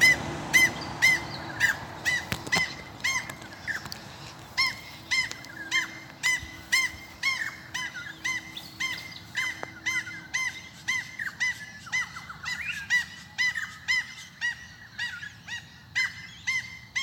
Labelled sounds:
Noisy Friarbird (Philemon corniculatus)
- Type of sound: call